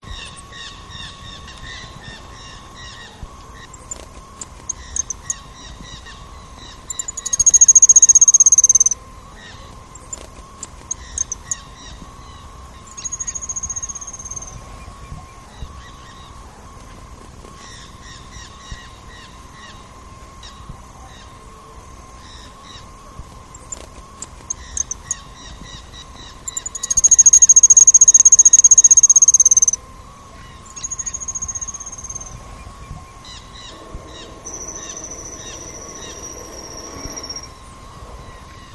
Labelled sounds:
White-wedged Piculet (Picumnus albosquamatus)
- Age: adult, juvenile
- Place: Goiânia, Goiânia, State of Goiás, Brazil
- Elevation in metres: 800
- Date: 2022-07-15 04:30